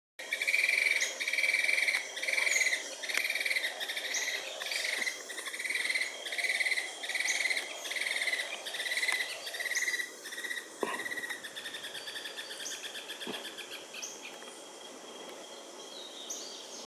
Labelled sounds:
Ruddy Woodcreeper (Dendrocincla homochroa)
- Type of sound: song
- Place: Minca, Santa Marta Mountains, Magdalena, Colombia
- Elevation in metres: 750
- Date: 2019-07-17 08:30
- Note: La grabación no fue objeto de ningún tipo de manipulación y fue observada en Bosque Seco Tropical